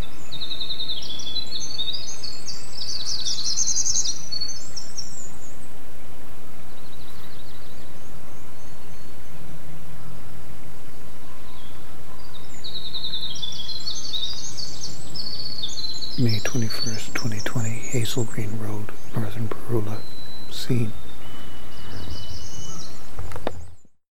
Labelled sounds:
Winter Wren (Troglodytes hiemalis)
- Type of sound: song